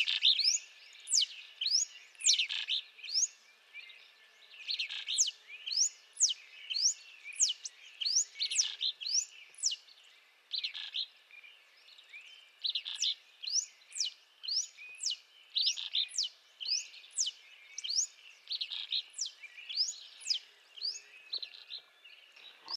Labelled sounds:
Blue-and-yellow Tanager (Rauenia bonariensis)
- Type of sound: dawn song